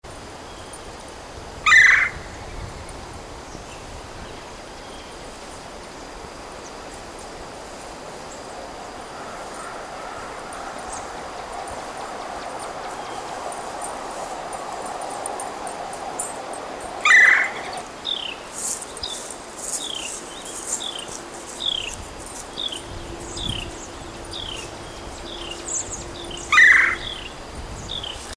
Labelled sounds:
Red-bellied Woodpecker (Melanerpes carolinus)
- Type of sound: call
- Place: Knoxville, Tennessee, United States
- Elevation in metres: 150
- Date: 2011-01-19
- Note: Singing from an exposed snag, would dig away for a bit then crane it's neck forward and call